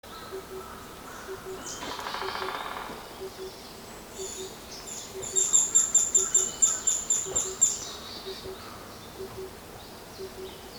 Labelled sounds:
Japanese Pygmy Woodpecker (Yungipicus kizuki)
- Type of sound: song
- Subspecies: permutatus
- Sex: male
- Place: Khasanskiy rayon, Primorskiy kray, Russian Federation
- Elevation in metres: 130
- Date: 2015-05-28 09:00